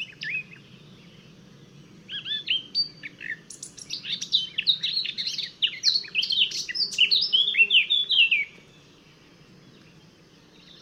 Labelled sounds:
Eurasian Blackcap (Sylvia atricapilla)
- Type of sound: song